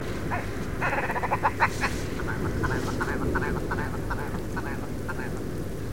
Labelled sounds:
Willow Ptarmigan (Lagopus lagopus)
- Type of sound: song
- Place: Straumsbukta SNI, Norway
- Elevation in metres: 25
- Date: 2012-02-22 07:30
- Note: Snowing and wind! Telinga stereo H4n tripod